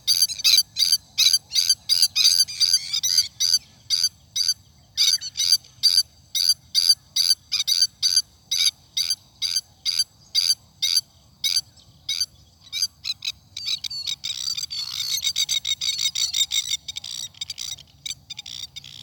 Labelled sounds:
Masked Lapwing (Vanellus miles)
- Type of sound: call